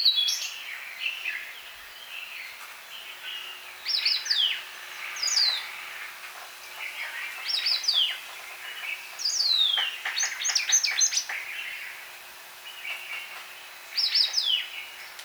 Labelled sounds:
White-browed Wagtail (Motacilla maderaspatensis)
- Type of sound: song
- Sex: male
- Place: Sholur, Nilgiris, Tamil Nadu, India
- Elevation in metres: 1000
- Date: 2018-02-08 12:30
- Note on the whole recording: Bird is 4 meters distant and moving away